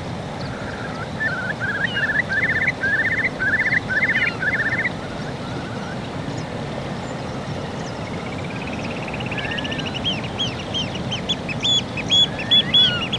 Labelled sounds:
Western Yellow Wagtail (Motacilla flava)
- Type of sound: flight call